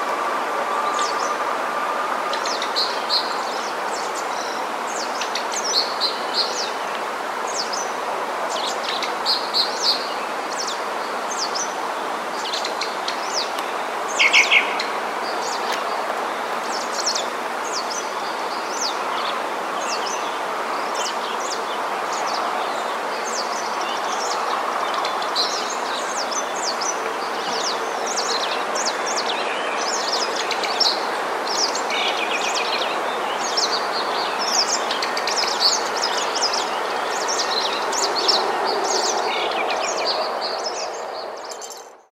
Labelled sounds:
Abyssinian Thrush (Turdus abyssinicus)